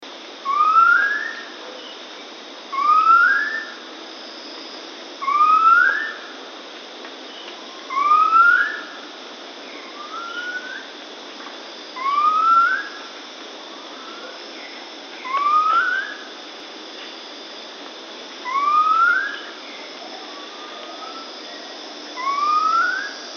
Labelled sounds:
Numfor Paradise Kingfisher (Tanysiptera carolinae)
- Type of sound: call
- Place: Numfor island Indonesia, Indonesia
- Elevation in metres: 50
- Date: 2013-07-17 15:37